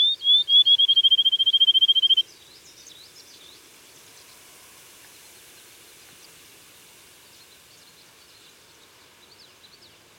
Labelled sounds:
Field Sparrow (Spizella pusilla)
- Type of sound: song